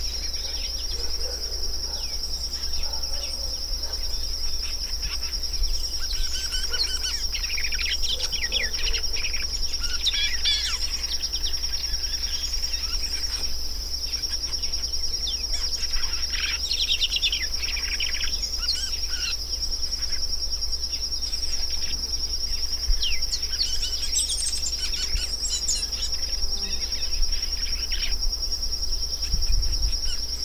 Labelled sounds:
Black-and-white Seedeater (Sporophila luctuosa)
- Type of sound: subsong
- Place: Distrito Metropolitano de Quito, Pichincha, Parroquia Nanegalito, Nueva Granada, Hacienda Los Yumbos, Ecuador
- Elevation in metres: 1600
- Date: 2023-09-23 08:40